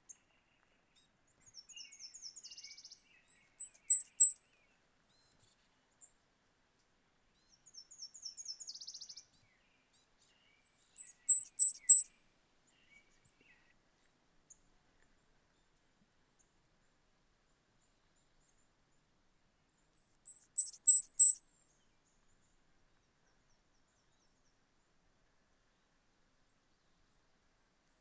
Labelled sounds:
Cape May Warbler (Setophaga tigrina)
- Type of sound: song